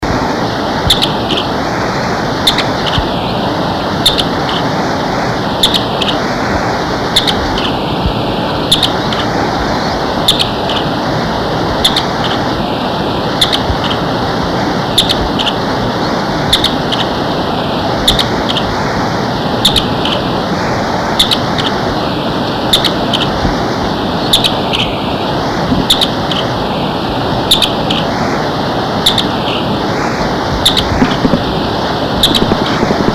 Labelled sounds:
Zimmer's Tapaculo (Scytalopus zimmeri)
- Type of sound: call
- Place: Doctor Manuel Belgrano, Jujuy, Argentina
- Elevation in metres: 2800
- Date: 2009-02-06